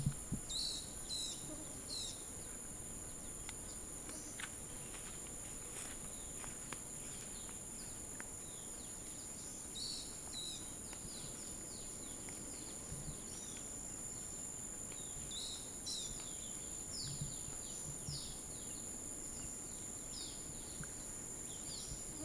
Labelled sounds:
Cardinal Myzomela (Myzomela cardinalis)
- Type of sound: song
- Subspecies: cardinalis
- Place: Cook's Bay lower northern river plantation, Vanuatu
- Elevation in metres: 17
- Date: 2020-12-11 15:57